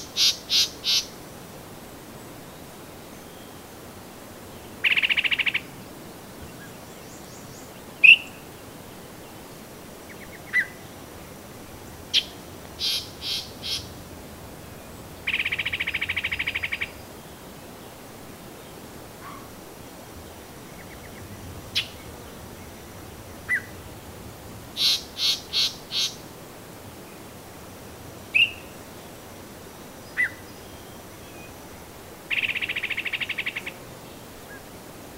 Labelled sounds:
Yellow-breasted Chat (Icteria virens)
- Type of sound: song